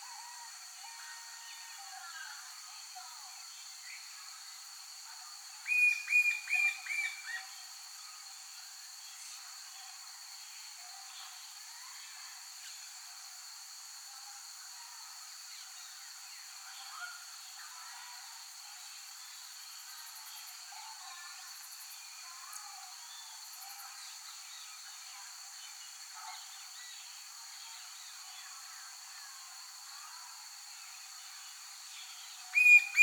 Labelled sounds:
Cream-colored Woodpecker (Celeus flavus)
- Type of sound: call